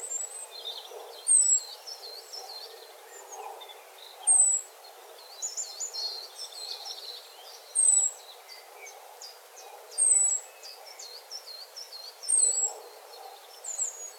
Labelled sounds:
European Robin (Erithacus rubecula)